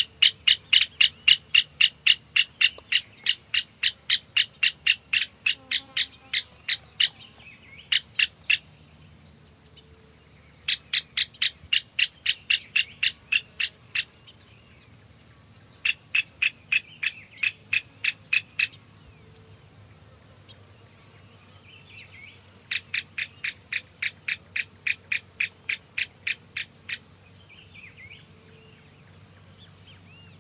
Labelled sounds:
Russet-crowned Crake (Rufirallus viridis)
- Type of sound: call